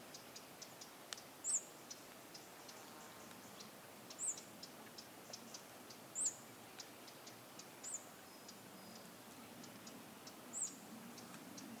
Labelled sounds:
Hawfinch (Coccothraustes coccothraustes)
- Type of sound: call
- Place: Baix Camp (near Duesaigües), Tarragona, Cataluña, Spain
- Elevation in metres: 260
- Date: 2019-12-08 11:30